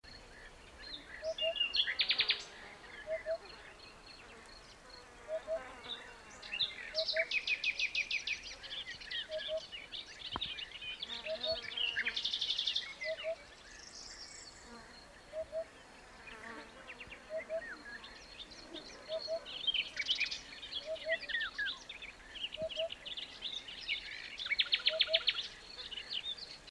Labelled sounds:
Eurasian Hoopoe (Upupa epops)
- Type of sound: song
- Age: adult
- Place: Otok Pag, Vlašići and environment, Croatia
- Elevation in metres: 10
- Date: 2022-05-26 09:46